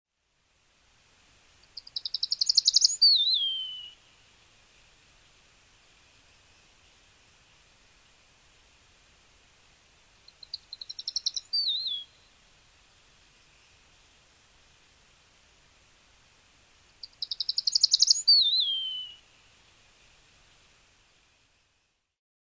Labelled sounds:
Plumbeous Sierra Finch (Geospizopsis unicolor)
- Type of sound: song
- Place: Estancia 25 de Mayo (entrada a La Seccion), El Calafate, Santa Cruz, Argentina
- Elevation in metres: 25